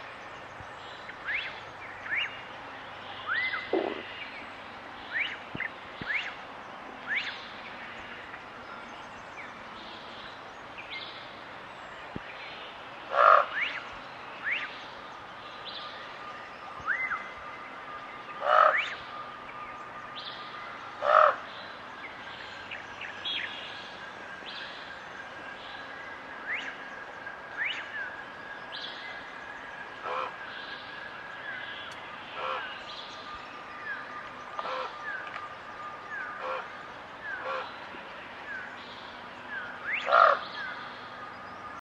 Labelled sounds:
White-necked Raven (Corvus albicollis)
- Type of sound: call